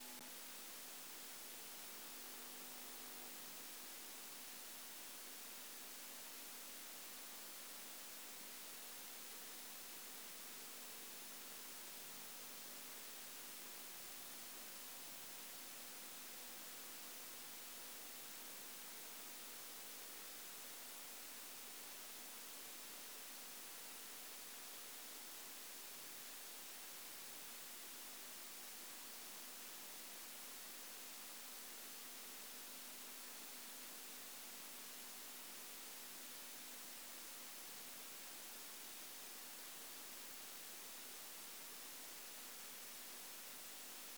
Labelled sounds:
Italian Ornate Bush-cricket (Metaplastes pulchripennis)
- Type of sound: calling song
- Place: Apennin, Londa – Stia, Pgio. Jaggio Londa, Italy
- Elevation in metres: 900
- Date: 1991-08-07